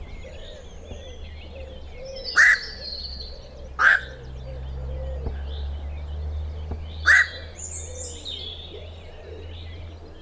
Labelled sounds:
Black-crowned Night Heron (Nycticorax nycticorax)
- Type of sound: call
- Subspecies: nycticorax
- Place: Shooters Pool, St Mary's, Isles of Scilly, England, United Kingdom
- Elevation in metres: 5
- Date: 2015-05-12 20:30
- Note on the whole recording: Three adult birds together, calling from willows (Salix sp) and reed bed surrounding small pool. At about 40 seconds, they took flight, circled the area three times (gaining height each time) and then flew south, out to sea. Recording entirely unedited except for cropping. Plumage features indicate birds of the nominate race - this also ties in with synoptic conditions at time of arrival (and other contemporaneous continental 'over-shoots' in Scilly/UK). LS-3 with ME66